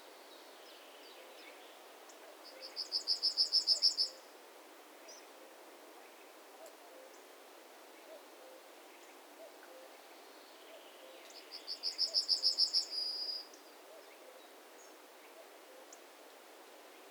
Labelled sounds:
Yellowhammer (Emberiza citrinella)
- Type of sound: song